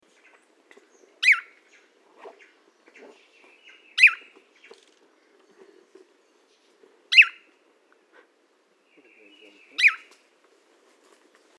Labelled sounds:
Blue Manakin (Chiroxiphia caudata)
- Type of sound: call?
- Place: trail between Hotel Donati and Hotel Simon, Itatiaia NP, RJ, Brazil
- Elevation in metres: 800
- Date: 2010-08-30 10:02
- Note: Adult male, great bird